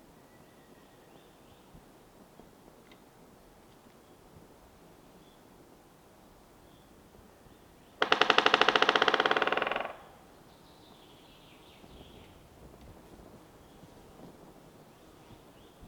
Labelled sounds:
White-backed Woodpecker (Dendrocopos leucotos)
- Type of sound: drumming